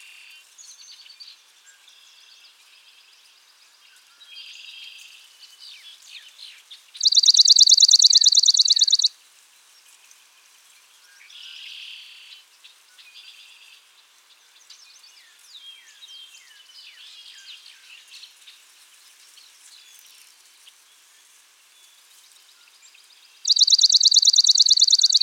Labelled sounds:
Swamp Sparrow (Melospiza georgiana)
- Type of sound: song